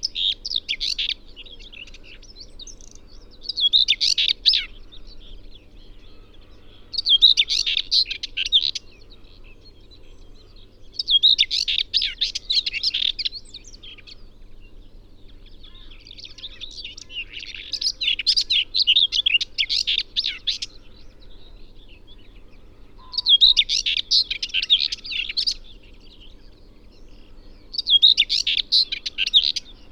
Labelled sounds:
Common Whitethroat (Curruca communis)
- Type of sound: song